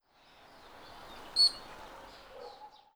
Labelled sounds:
Common Swift (Apus apus)
- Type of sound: flight call
- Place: Ribeira de Pena e Santo Aleixo de Além-Tâmega (near Ribeira de Pena), Ribeira de Pena, Vila Real, Portugal
- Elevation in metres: 460
- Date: 2023-07-20 7:00
- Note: Near the colony (in a residential house)